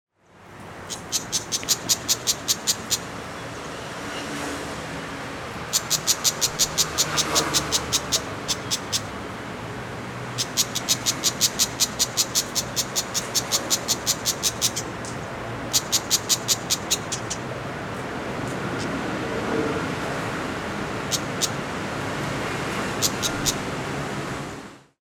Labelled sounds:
Brown Shrike (Lanius cristatus)
- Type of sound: call
- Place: National Taiwan University, Taipei City, Taiwan
- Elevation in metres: 10
- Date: 2010-02-24 07:10